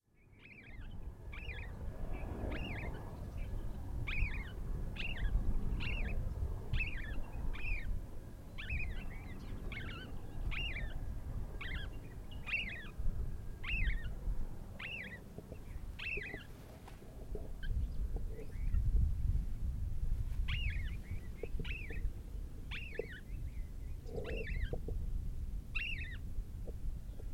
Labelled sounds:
Grey Hypocolius (Hypocolius ampelinus)
- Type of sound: call
- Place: Lulu Island, Abu Dhabi, United Arab Emirates
- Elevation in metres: 0
- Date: 2015-11-20 10:00
- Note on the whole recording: Single 1w male calling from low tree very close by; small flock nearby but not evident (audible or seen) until later. This species is very vocal in wintering flocks at this site, but single birds rarely call for extended periods